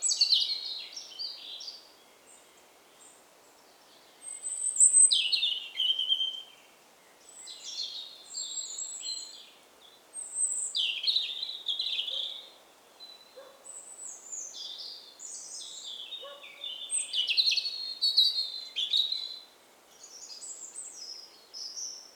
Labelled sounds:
European Robin (Erithacus rubecula)